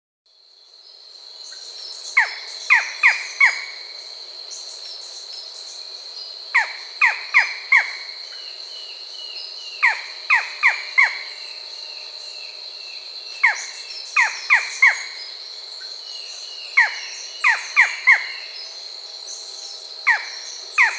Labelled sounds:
Barred Forest Falcon (Micrastur ruficollis)
- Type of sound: song
- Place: Colombia